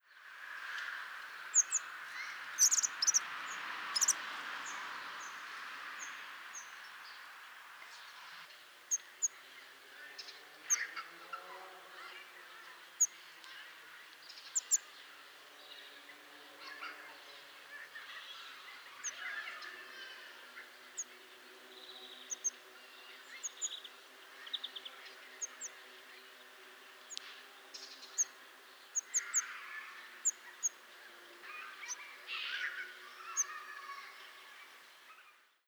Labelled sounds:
European Serin (Serinus serinus)
- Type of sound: call
- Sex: male
- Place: Tartu, Tartu City, Tartu maakond, Estonia
- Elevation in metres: 70
- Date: 2022-05-19 19:00
- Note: Zit-calls. HPF